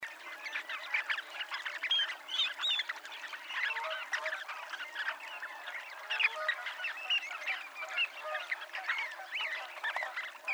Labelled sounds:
Dunlin (Calidris alpina)
- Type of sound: call
- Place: Heislerville, NJ, United States
- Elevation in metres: 0
- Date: 2013-04-27 09:09
- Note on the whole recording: flock calls while feeding